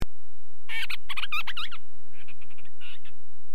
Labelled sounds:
Band-rumped Storm Petrel (Hydrobates castro)
- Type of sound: song
- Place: Montaña Clara, Lanzarote, Las Palmas, Canary Islands, Spain
- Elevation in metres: 50
- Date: 2017-12-19 3:00